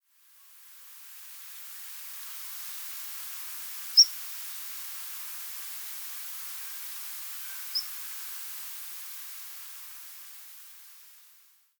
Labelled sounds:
Black Redstart (Phoenicurus ochruros)
- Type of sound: flight call, nocturnal flight call
- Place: Ida Gerhard, Netherlands
- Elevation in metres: 10
- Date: 2021-08-22 06:47